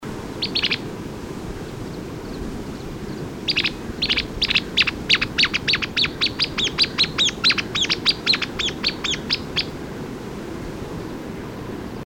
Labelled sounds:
White-throated Tyrannulet (Mecocerculus leucophrys)
- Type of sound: excited chatter
- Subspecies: rufomarginatus
- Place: Carchi: Cerro Mongus, Ecuador
- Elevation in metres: 3400
- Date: 1992-03-15